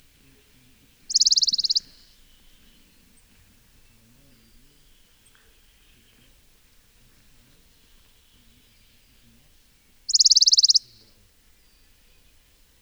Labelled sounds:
Western Bonelli's Warbler (Phylloscopus bonelli)
- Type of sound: song
- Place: Saint-Bauzille-de-Putois, Hérault, Occitanie, France
- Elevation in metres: 170
- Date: 2019-05-14 10:17